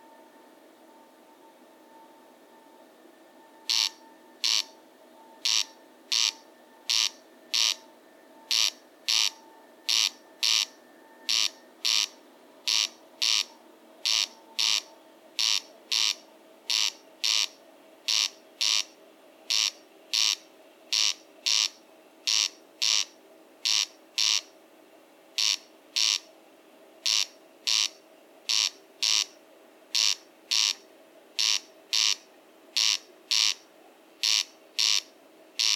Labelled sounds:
Corn Crake (Crex crex)
- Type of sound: song